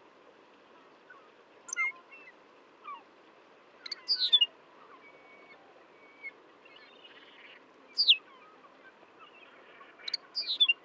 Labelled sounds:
Lapland Longspur (Calcarius lapponicus)